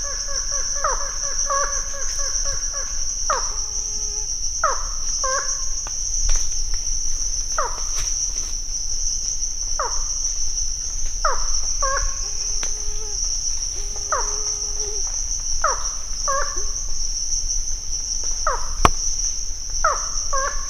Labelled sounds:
Cryptic Forest Falcon (Micrastur mintoni)